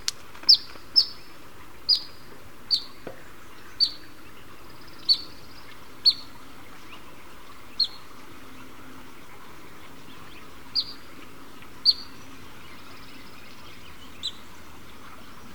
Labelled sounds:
Black Phoebe (Sayornis nigricans)
- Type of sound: call